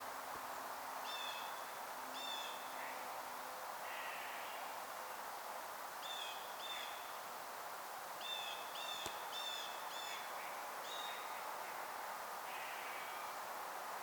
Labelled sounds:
Blue Jay (Cyanocitta cristata)
- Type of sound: call
- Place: Tredyffrin Township (near Wayne), Chester County, Pennsylvania, United States
- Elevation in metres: 50
- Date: 2017-01-18 12:23